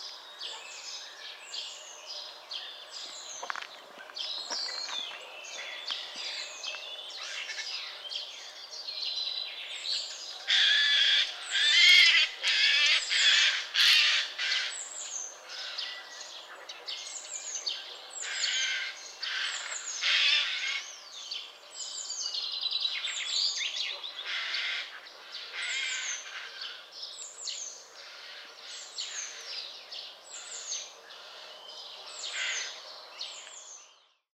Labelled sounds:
Eurasian Jay (Garrulus glandarius)
- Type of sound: call